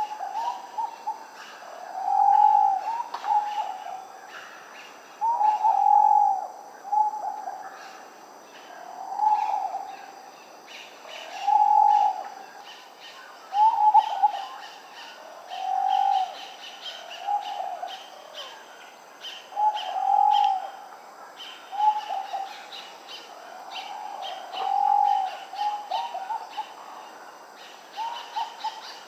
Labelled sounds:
Dusky Pigeon (Patagioenas goodsoni)
- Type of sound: song